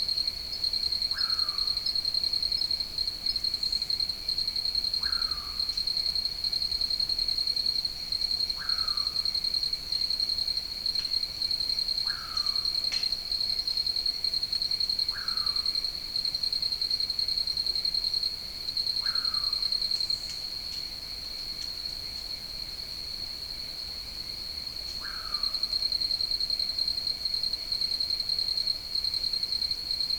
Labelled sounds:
Ocellated Poorwill (Nyctiphrynus ocellatus)
- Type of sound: song